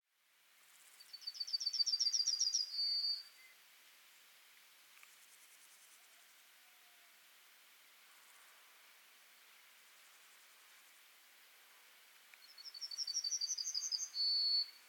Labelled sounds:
Yellowhammer (Emberiza citrinella)
- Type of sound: song
- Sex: male
- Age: adult
- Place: Czerna, Gmina Żukowice, Powiat głogowski, Dolnośląskie, Poland
- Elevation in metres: 70
- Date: 2023-07-15 11:30
- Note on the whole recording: Oak avenue by the river